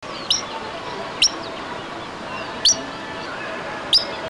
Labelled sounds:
Plumbeous Rail (Pardirallus sanguinolentus)
- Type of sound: call
- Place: Huasao wetland - Cusco, Peru
- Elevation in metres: 3150
- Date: 2008-01-13 08:30
- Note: Subadult calling